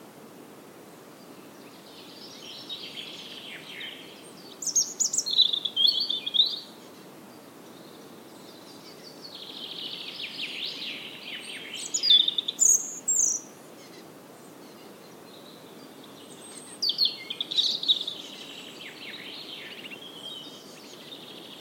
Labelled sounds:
European Robin (Erithacus rubecula)
- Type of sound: song